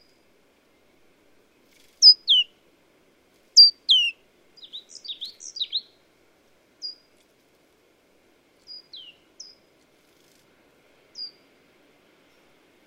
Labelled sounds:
Coal Tit (Periparus ater)